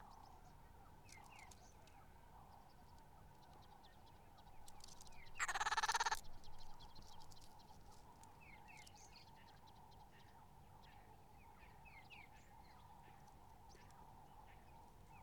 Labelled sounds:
Green Wood Hoopoe (Phoeniculus purpureus)